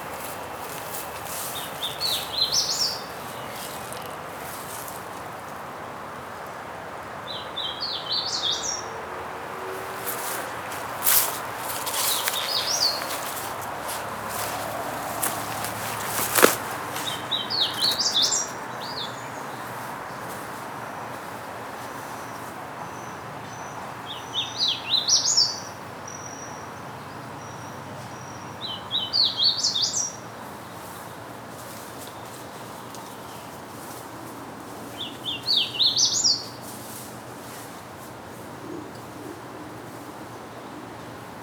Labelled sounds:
Hooded Warbler (Setophaga citrina)
- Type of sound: song